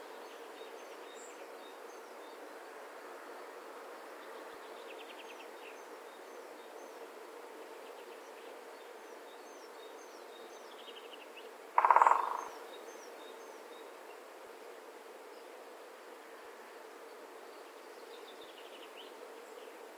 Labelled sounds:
Great Spotted Woodpecker (Dendrocopos major)